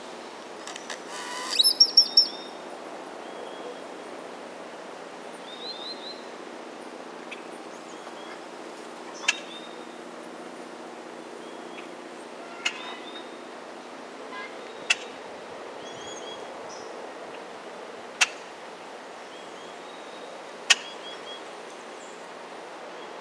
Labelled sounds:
Great-tailed Grackle (Quiscalus mexicanus)
- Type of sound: call, song
- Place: Ancón (near Panamá), Panamá, Panamá, Panama
- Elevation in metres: 10
- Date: 2019-01-31 17:00